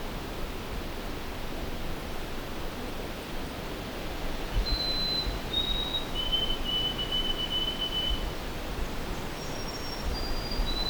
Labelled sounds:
White-throated Sparrow (Zonotrichia albicollis)
- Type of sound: song